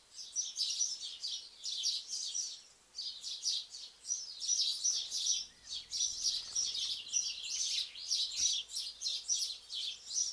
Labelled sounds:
House Sparrow (Passer domesticus)